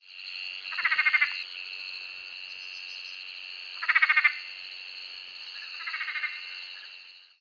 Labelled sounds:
Roth's Tree Frog (Litoria rothii)
- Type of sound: advertisement call
- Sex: male
- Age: adult
- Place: Southedge, Mareeba Shire, Queensland, Australia
- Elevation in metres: 400
- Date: 2014-12-17 21:46